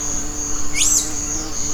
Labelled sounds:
Blue-grey Tanager (Thraupis episcopus)
- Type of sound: call
- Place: Isla Riberalta, Beni, BO, Bolivia
- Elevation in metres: 150
- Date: 2005-11-14 06:49
- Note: track T431. Habitat: A few mid-stature trees in tall Cecropia woodland. Weather: Clear, humid. Perch height: 12m. Distance to observer: 15m. Id-ed by: Sight. Sex of main vocalizer: Pair. Number vocalizing: 2